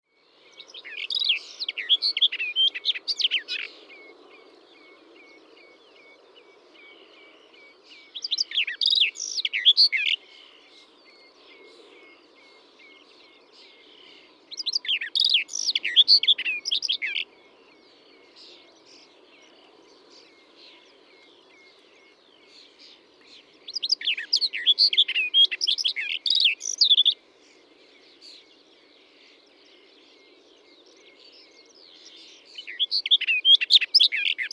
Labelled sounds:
Barred Warbler (Curruca nisoria)
- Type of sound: song
- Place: Parboäng, Öland, Sweden
- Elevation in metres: 0
- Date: 2018-05-29 06:15